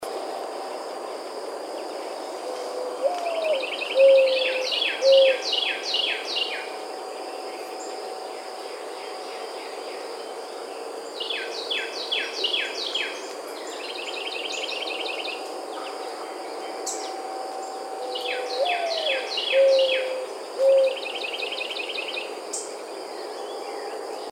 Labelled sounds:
Mourning Dove (Zenaida macroura)
- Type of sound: song
- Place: Farr Park, E Baton Rouge Parish, Louisiana, United States
- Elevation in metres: 20
- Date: 2012-03-25 10:15
- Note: Long song, probably in response to whistled imitation, from a male bird perched about 3m up in branches of small tree over bayou between suburban neighborhood and wooded park